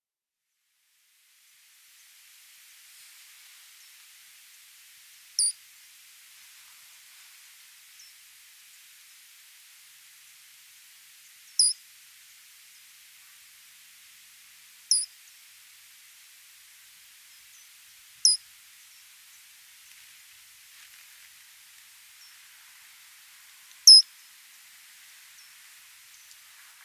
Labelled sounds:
White-bearded Helmetcrest (Oxypogon lindenii)
- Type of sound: song
- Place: Pico El Aguila area, Merida, Venezuela
- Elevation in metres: 4000
- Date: 2007-08-09 10:00
- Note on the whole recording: ID certainty 100%. (Archiv. tape 511 side A track 41 seq. A)